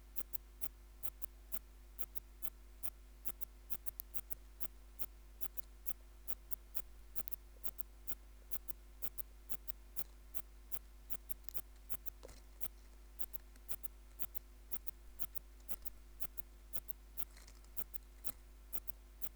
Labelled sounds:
Sickle-bearing Bush-cricket (Phaneroptera falcata)